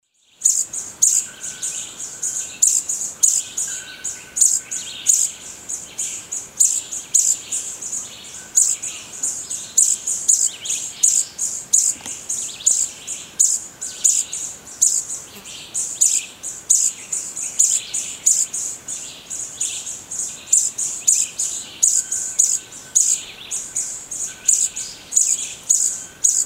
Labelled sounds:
Purple-crowned Plovercrest (Stephanoxis loddigesii)
- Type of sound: song
- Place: Intervales State Park, Guapiara, São Paulo State, Brazil
- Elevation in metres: 850
- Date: 2012-11-27 11:00